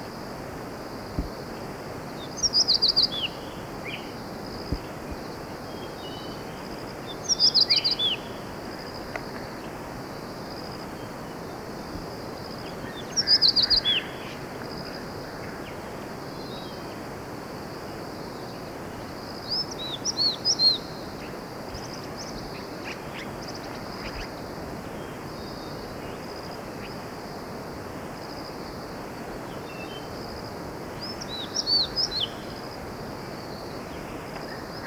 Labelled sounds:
Grey Bush Chat (Saxicola ferreus)
- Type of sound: song